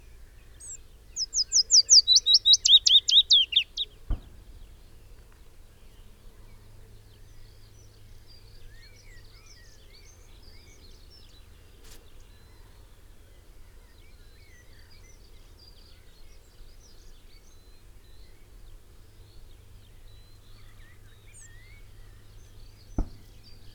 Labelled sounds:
Willow Warbler (Phylloscopus trochilus)
- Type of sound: call, song
- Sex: male
- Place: Ryedale District (near Helperthorpe), North Yorkshire, England, United Kingdom
- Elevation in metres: 80
- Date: 2012-06-10 05:05